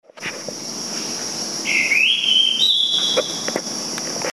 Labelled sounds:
White-chested Babbler (Pellorneum rostratum)
- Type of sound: song
- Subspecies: macropterum
- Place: Kota Kinabalu Wetland Centre, Kota Kinabalu, Sabah, Malaysia
- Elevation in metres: 10
- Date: 2013-06-23 07:00